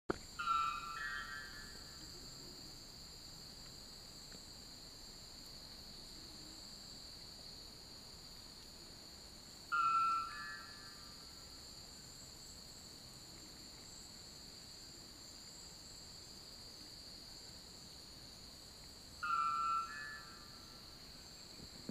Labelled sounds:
White Bellbird (Procnias albus)
- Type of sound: song
- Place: Saul, Mount Galbao, French Guiana
- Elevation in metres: 380
- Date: 2020-03-04 08:00